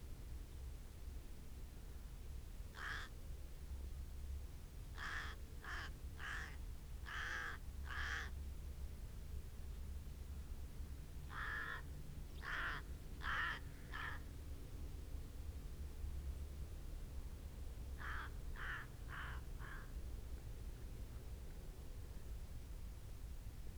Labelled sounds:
Rook (Corvus frugilegus)
- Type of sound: call, flight call
- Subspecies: frugilegus
- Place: Ryedale District (near West Lutton), North Yorkshire, England, United Kingdom
- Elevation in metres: 170
- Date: 2021-08-23 07:13